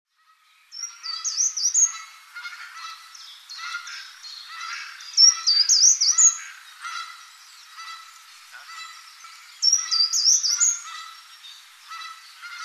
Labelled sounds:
Short-toed Treecreeper (Certhia brachydactyla)
- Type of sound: call, song
- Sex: male
- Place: Laarne, East Flanders, Flemish Region, Belgium
- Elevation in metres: 5
- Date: 2011-04-01 15:00